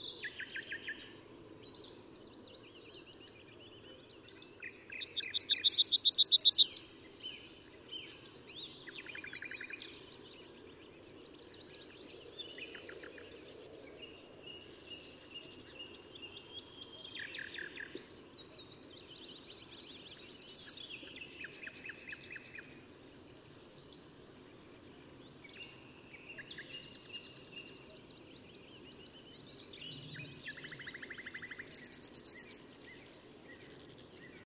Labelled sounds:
Yellowhammer (Emberiza citrinella)
- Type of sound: song